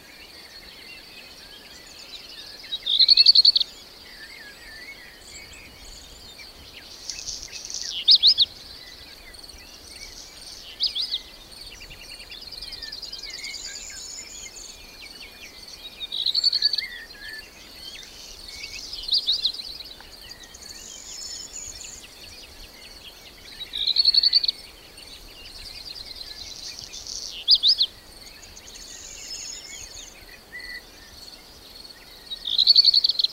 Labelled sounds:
Black Redstart (Phoenicurus ochruros)
- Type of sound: song